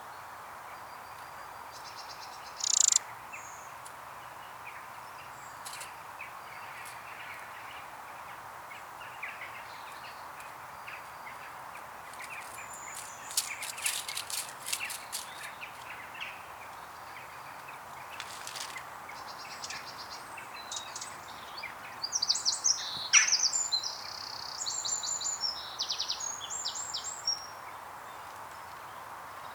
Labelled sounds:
Eurasian Wren (Troglodytes troglodytes)